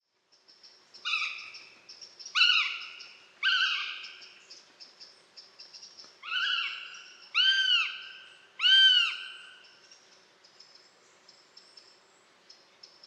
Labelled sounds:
Northern Goshawk (Accipiter gentilis)
- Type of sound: begging call
- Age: juvenile
- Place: Kåddis, Umeå, Västerbottens län, Sweden
- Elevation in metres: 60
- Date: 2023-07-22 07:00